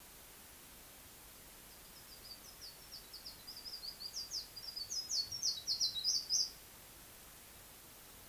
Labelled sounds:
Golden-fronted Whitestart (Myioborus ornatus)
- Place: San Pedro de los Milagros, Antioquia, Colombia
- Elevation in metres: 2611
- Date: 2021-05-03 11:00